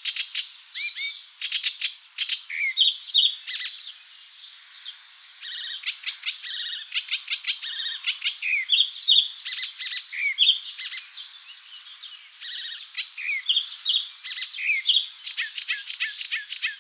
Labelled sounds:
Icterine Warbler (Hippolais icterina)